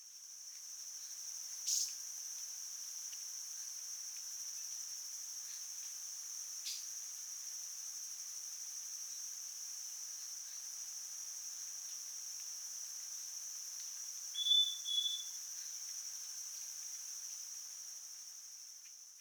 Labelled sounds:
Green Hylia (Hylia prasina)
- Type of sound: call, song
- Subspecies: prasina
- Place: Libassa Ecolodge, Margibi, Liberia
- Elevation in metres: 10
- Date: 2015-05-31 11:15
- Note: First calling, then (0:14) singing once